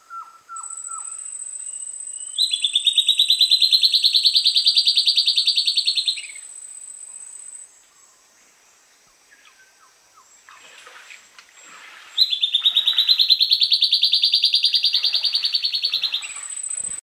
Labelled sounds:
Silvered Antbird (Sclateria naevia)
- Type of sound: song